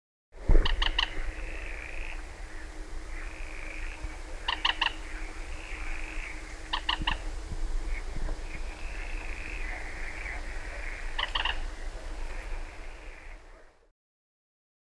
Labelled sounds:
Common Moorhen (Gallinula chloropus)
- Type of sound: flight call
- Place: Działdowo, działdowski, warmińsko-mazurskie, Poland
- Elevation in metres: 150
- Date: 2018-06-14 00:00